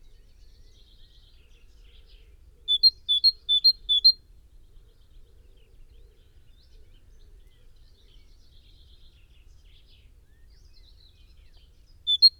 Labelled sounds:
Great Tit (Parus major)
- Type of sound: song